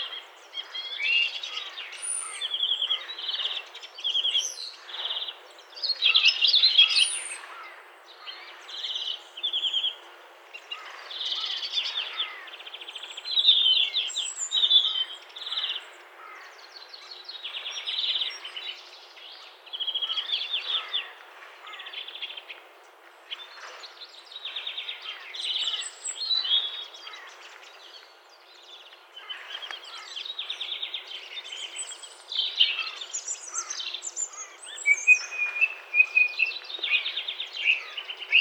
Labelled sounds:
Song Thrush (Turdus philomelos)
- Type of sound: song